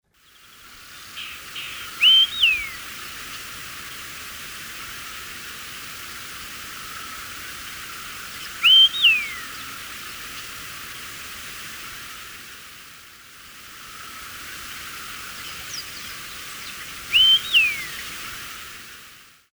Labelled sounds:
Black-billed Shrike-Tyrant (Agriornis montanus)
- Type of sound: song
- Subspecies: solitaria
- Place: Pichincha: W of Papallacta Pass, Ecuador
- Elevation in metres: 3300
- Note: Moore et al. 2013: Bird Sounds of Ecuador DVD Second interval halved